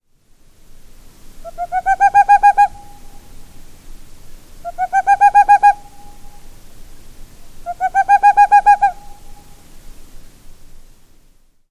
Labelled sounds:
Boreal Owl (Aegolius funereus)
- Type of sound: song
- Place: Sør-Fron, Oppland, Norway
- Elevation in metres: 800
- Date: 2018-04-01 00:30